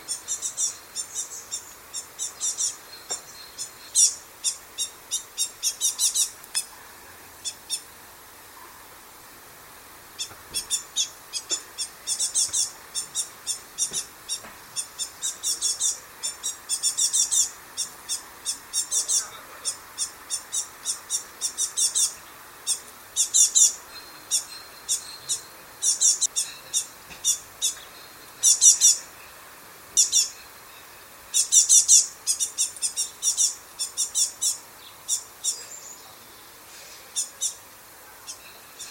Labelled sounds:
Great Tit (Parus major)
- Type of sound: begging call